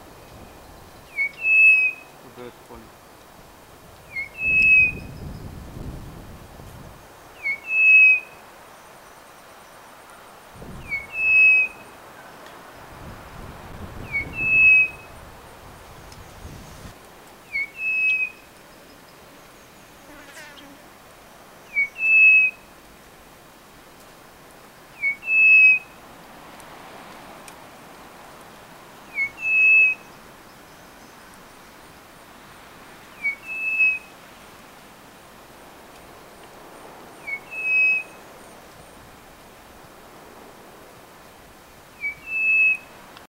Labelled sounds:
Red-shouldered Vanga (Calicalicus rufocarpalis)
- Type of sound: song